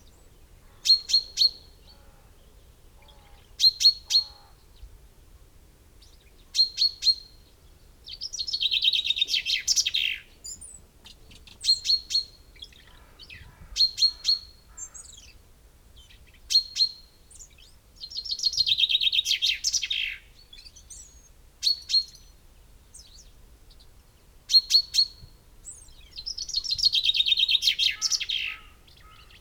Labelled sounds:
Common Chaffinch (Fringilla coelebs)